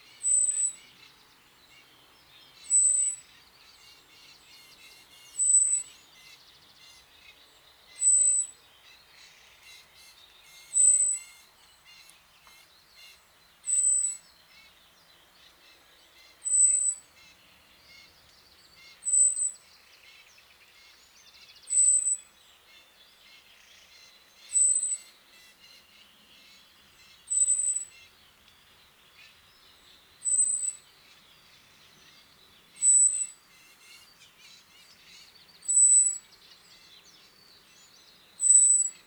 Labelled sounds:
Common Blackbird (Turdus merula)
- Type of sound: call